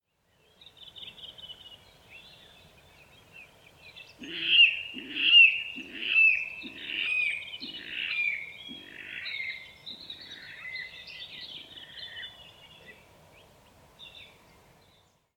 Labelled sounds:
Water Rail (Rallus aquaticus)
- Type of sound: song
- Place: Skärjavan, Rönnholm, Nordmaling Municipality, Västerbottens län, Sweden
- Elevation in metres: 10
- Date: 2020-05-04 21:30